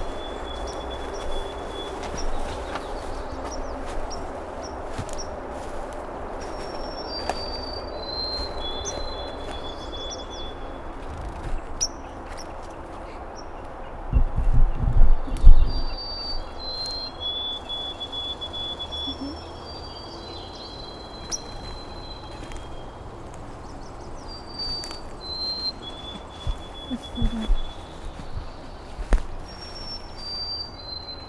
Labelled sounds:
White-throated Sparrow (Zonotrichia albicollis)
- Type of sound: song